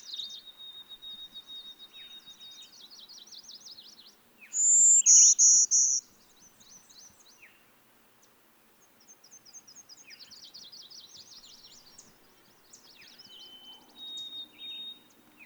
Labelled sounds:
Golden-winged Warbler (Vermivora chrysoptera)
- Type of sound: song